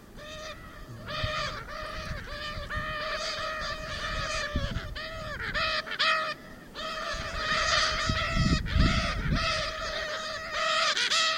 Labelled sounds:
Lear's Macaw (Anodorhynchus leari)
- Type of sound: call